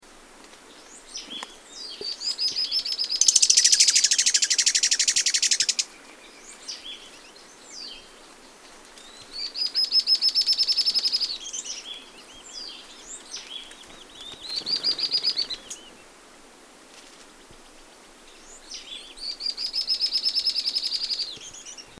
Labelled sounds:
Itatiaia Spinetail (Asthenes moreirae)
- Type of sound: canto
- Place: Pico da Bandeira, Dores do Rio Preto-ES, Espírito Santo, Brazil
- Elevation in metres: 2195
- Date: 2016-09-23 06:20
- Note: habitat:Campo Altimontano; recorder:Sony PCM-M10; microphone:Sennheiser ME-066; volume setting:6.; weather:Ensolarado